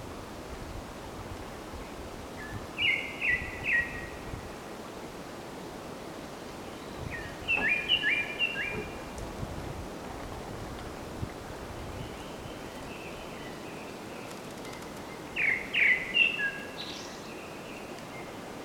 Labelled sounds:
Grey-backed Thrush (Turdus hortulorum)
- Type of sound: song